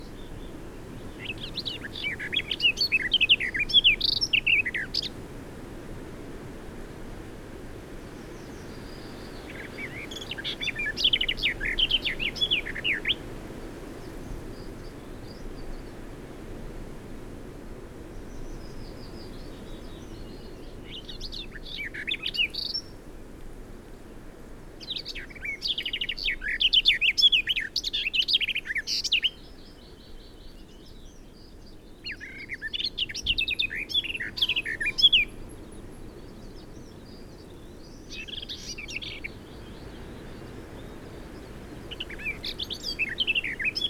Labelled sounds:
Garden Warbler (Sylvia borin)
- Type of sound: song
- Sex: male
- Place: Ryedale District (near Helperthorpe), North Yorkshire, England, United Kingdom
- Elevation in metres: 80
- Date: 2011-05-18 05:54